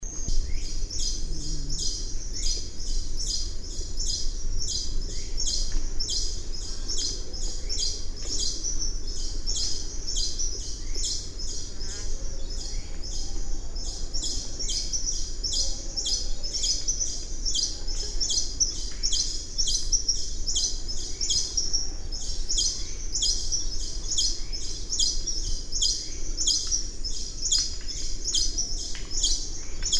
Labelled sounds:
Long-tailed Hermit (Phaethornis superciliosus)
- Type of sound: song
- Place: São Gabriel da Cachoeira, Amazonas, Brazil
- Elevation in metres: 70
- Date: 2004-08-05 08:31
- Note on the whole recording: right bank of rio Negro - low forest with dense, thin trees on sandy soil - several birds at a lek - one seen well - size of P. superciliosus - bill long, decurved, appeared red against sun - uniform buffy below, a little darker at throat - long white central rectrices - dark subterminal band on outer rectrices